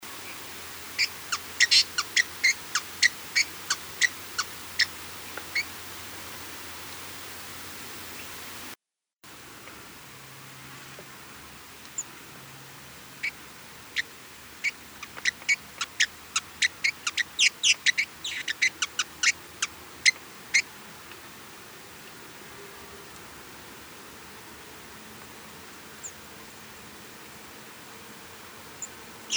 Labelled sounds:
Hooded Visorbearer (Augastes lumachella)
- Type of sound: song
- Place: Morro do Pai Inácio, Chapada Diamantina, Bahia, Brazil
- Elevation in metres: 1100
- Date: 1999-05-07 15:50
- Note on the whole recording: campo rupestre - perched in low bush c.20m from mic. - first cut spontaneous, rest after playback - bird flew off several times and returned to this or nearby bushes